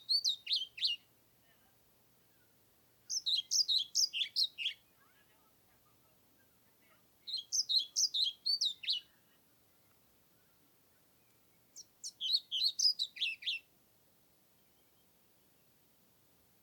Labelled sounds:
European Pied Flycatcher (Ficedula hypoleuca)
- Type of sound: song